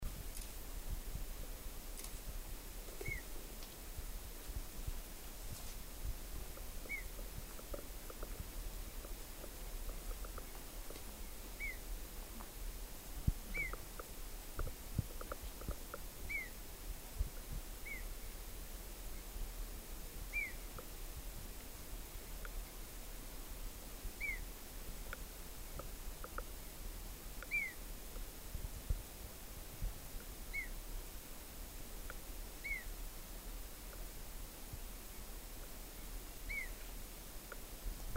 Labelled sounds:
Santa Marta Bush Tyrant (Myiotheretes pernix)
- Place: Cuchilla San Lorenzo. Sierra Santa Marta, Colombia
- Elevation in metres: 2600
- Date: 2009-12-12 11:40